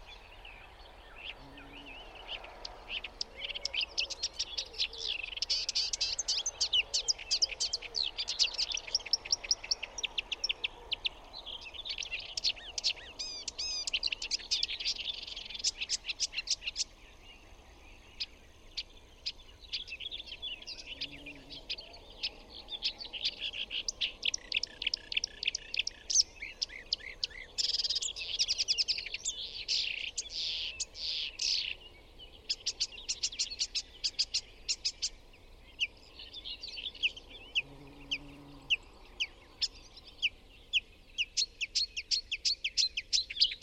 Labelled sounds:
Marsh Warbler (Acrocephalus palustris)
- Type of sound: song